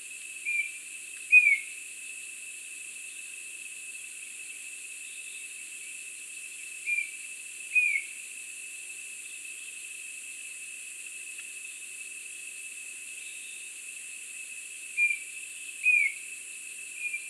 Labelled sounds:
Chestnut-backed Antbird (Poliocrania exsul)